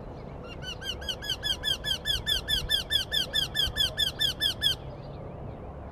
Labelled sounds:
Eurasian Wryneck (Jynx torquilla)
- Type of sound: song
- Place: Rozvadiv, Mykolaivs'kyi district, L'vivs'ka oblast, Ukraine
- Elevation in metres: 260
- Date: 2021-05-22 18:00